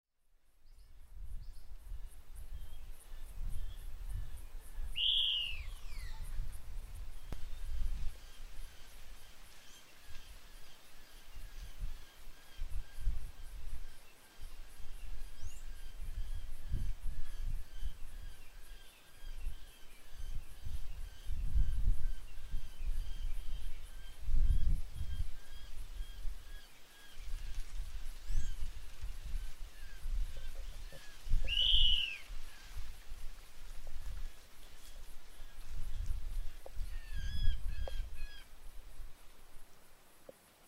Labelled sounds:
Yellow-bellied Elaenia (Elaenia flavogaster)
- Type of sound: call
- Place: Fort San Lorenzo, Colon, Panama
- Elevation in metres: 20
- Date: 2008-03-02 15:00
- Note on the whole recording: Open garden habitat. Unedited